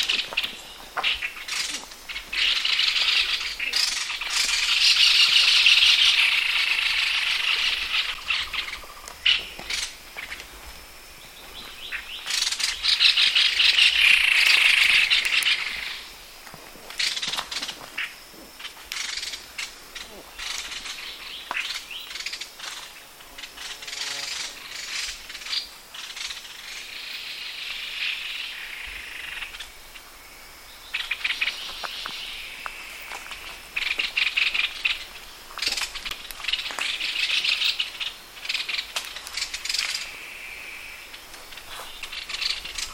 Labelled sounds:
White-bibbed Babbler (Stachyris thoracica)